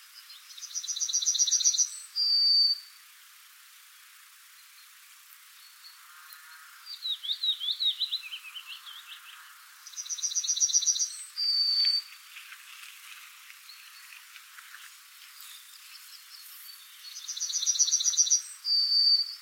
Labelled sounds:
Yellowhammer (Emberiza citrinella)
- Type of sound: song
- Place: Haaksbergen, Haaksbergen, Overijssel, Netherlands
- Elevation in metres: 30
- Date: 2013-05-05 16:41